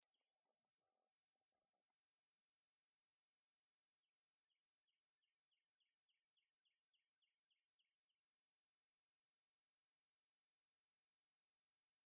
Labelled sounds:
Northern Cardinal (Cardinalis cardinalis)
- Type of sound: begging call
- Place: Bald Mountain Park, South RA, Oakland County, MI, United States
- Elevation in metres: 280
- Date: 2016-06-12 20:30
- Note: Heard this call from inside a thick wood shrubs. It seems it might be young Northern Cardinal begging call